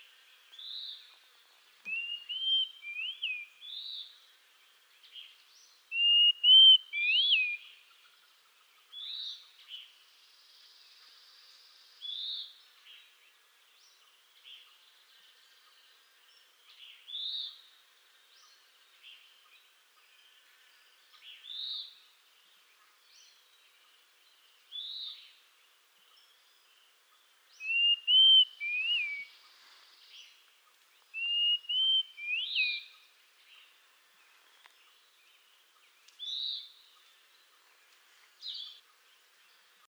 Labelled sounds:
Greater Pewee (Contopus pertinax)
- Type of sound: song